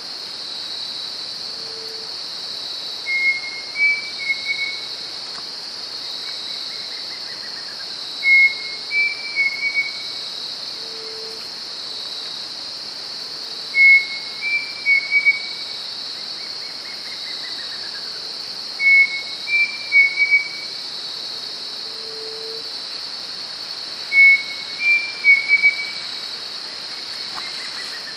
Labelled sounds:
Pavonine Cuckoo (Dromococcyx pavoninus)
- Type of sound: song